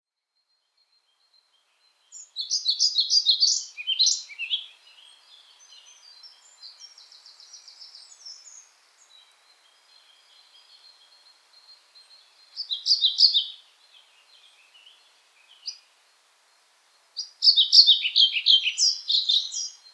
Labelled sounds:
European Pied Flycatcher (Ficedula hypoleuca)
- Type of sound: song
- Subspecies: hypoleuca
- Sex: male
- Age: adult
- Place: Hoenderloo, Apeldoorn, Gelderland, Netherlands
- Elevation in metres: 70
- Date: 2022-05-02 09:34